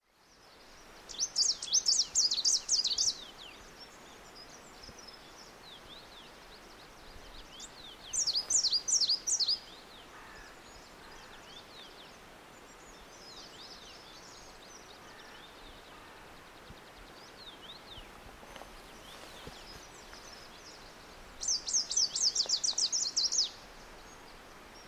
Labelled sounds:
Greenish Warbler (Phylloscopus trochiloides)
- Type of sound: song
- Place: Almaty, Karasay District, Almaty Province, Kazakhstan
- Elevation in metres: 2300
- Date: 2017-06-25 07:00
- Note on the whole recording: Bird singing closely in roadside bush. Seen